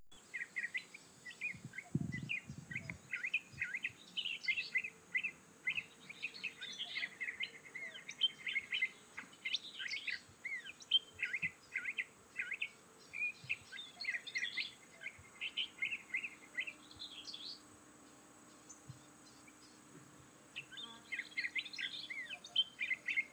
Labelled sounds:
Curve-billed Thrasher (Toxostoma curvirostre)
- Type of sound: song
- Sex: male
- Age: adult
- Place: Sabino Canyon, United States
- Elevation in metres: 850
- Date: 1994-05-02 08:00
- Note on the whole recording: 2 Sennheiser directional mics & base roll-off. Background sound of tractor